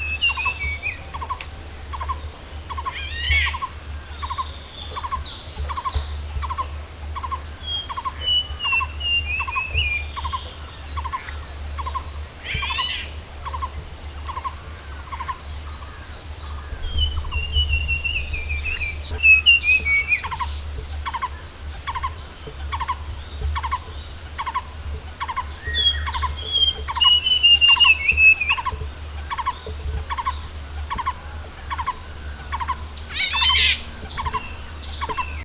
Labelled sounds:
Blue-throated Barbet (Psilopogon asiaticus)
- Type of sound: song